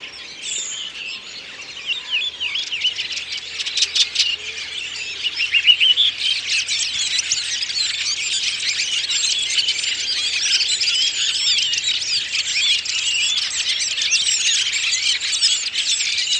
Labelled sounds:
Redwing (Turdus iliacus)
- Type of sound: song, subsong
- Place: near Cambo, Northumberland, England, United Kingdom
- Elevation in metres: 220
- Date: 1993-03-14 07:30
- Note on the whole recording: large flock chorus during pause in migration